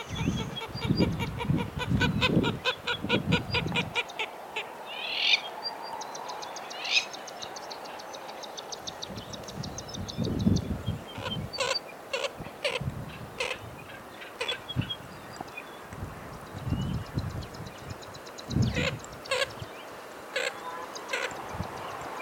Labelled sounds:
Crowned Lapwing (Vanellus coronatus)
- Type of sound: alarm call
- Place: City of Matlosana (near Klerksdorp), Southern DC, North West, South Africa
- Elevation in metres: 1300
- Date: 2020-11-01 06:30